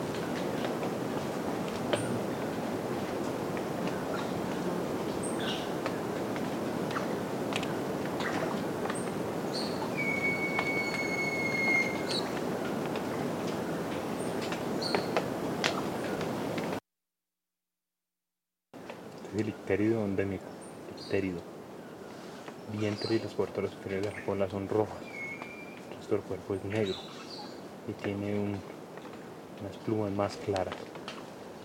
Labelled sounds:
Red-bellied Grackle (Hypopyrrhus pyrohypogaster)